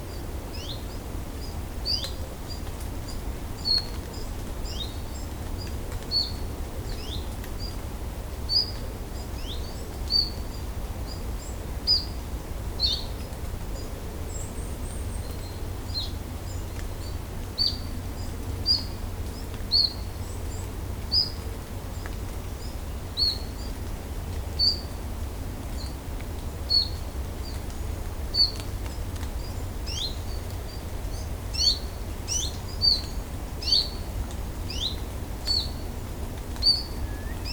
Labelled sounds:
Common Chiffchaff (Phylloscopus collybita)
- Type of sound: begging call, call
- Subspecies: collybita
- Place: Marais de l'Etournel, Pougny, Ain, France
- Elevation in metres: 340
- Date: 2013-08-07 09:00
- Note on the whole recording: Three types of calls by a family (2-3 young, 1-2 adults) feeding in mid-stratum. Note Eurasian Curlew passing in the distance (0:37)